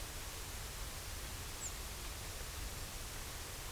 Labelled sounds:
European Robin (Erithacus rubecula)
- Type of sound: nocturnal flight call
- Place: Tjele, Viborg Municipality, Central Denmark Region, Denmark
- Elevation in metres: 10
- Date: 2022-10-14 02:30
- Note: Robin with a single band